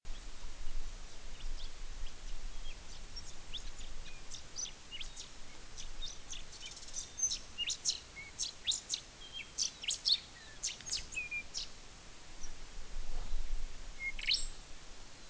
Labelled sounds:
Rufous Songlark (Cincloramphus mathewsi)
- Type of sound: song
- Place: Stud Creek #2 Sturt National Park (near Tibooburra), New South Wales, Australia
- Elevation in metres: 130
- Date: 2012-06-29 08:30
- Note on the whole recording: Recording taken from a static-sensor, identified from 'tagging' analysis only